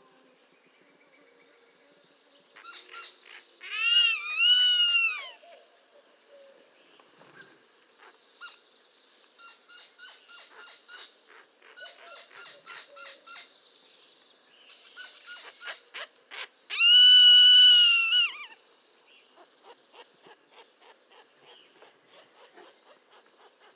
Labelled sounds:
Zone-tailed Hawk (Buteo albonotatus)
- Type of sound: call